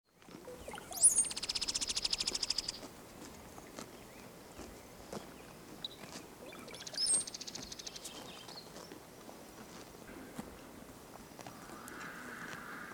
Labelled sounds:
Brown-headed Cowbird (Molothrus ater)
- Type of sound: song
- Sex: male
- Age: adult
- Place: Squamish-Lillooet A (near Pavilion), Squamish-Lillooet, British Columbia, Canada
- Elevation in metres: 1000
- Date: 1992-05-11 08:00
- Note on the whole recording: Two Sennheiser Mics. with Marantz cassette recorder